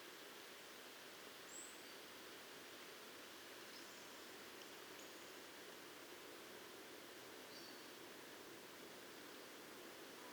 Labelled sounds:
Hazel Grouse (Tetrastes bonasia)